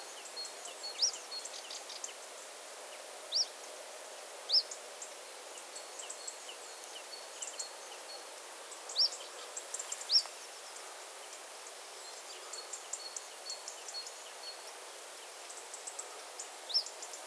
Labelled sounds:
Common Chiffchaff (Phylloscopus collybita)
- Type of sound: call
- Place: Ervedal, Avis, Portalegre, Portugal
- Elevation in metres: 200
- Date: 2023-12-19 10:30